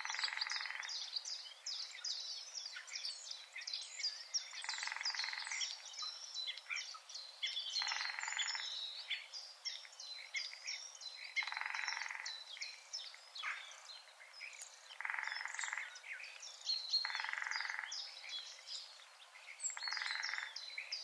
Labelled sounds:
Lesser Spotted Woodpecker (Dryobates minor)
- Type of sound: drumming